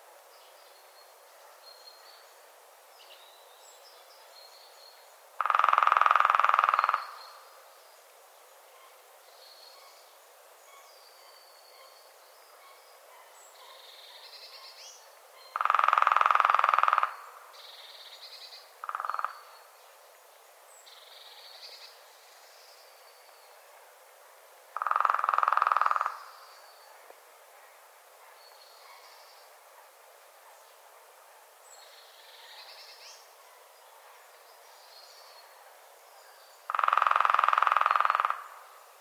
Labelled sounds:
Lesser Spotted Woodpecker (Dryobates minor)
- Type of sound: drumming